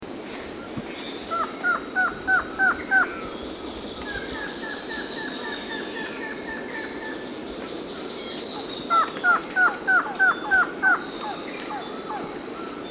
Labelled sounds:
White-shouldered Antshrike (Thamnophilus aethiops)
- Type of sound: song
- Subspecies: atriceps
- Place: Novo Progresso, State of Pará, Brazil
- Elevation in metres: 260
- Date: 2019-06-18 07:30